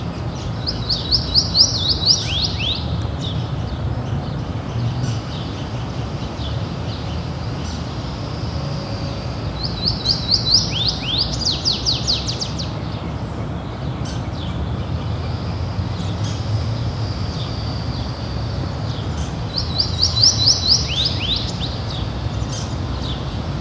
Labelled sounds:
Cinnamon-rumped Seedeater (Sporophila torqueola)
- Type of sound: song
- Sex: male
- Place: Universidad Michoacana university campus, Morelia, Mexico
- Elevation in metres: 1900
- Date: 2012-05-26 10:30
- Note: Urban park